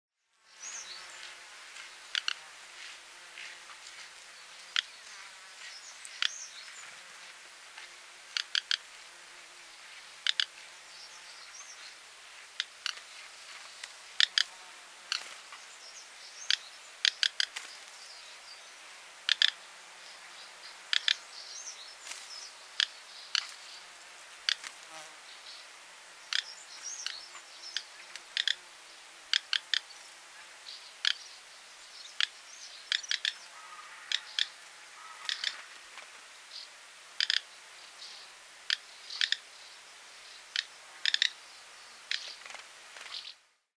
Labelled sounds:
Eversmann's Redstart (Phoenicurus erythronotus)
- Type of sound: call
- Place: Balshoye Almatinskyi Ozera and further down to Almaty, Kazakhstan
- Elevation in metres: 2200
- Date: 2013-07-17 09:00